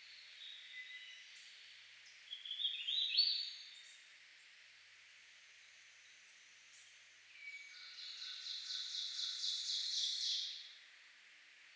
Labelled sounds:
Ovenbird (Seiurus aurocapilla)
- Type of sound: song